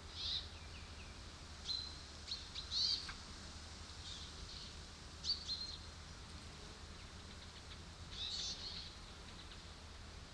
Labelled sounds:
Brambling (Fringilla montifringilla)
- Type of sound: call